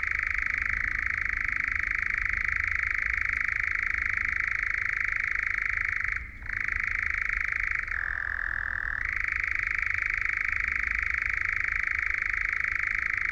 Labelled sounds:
European Nightjar (Caprimulgus europaeus)
- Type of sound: song